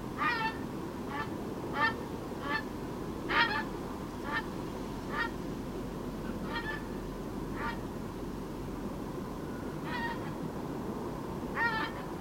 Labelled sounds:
Pink-footed Goose (Anser brachyrhynchus)
- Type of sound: nocturnal flight call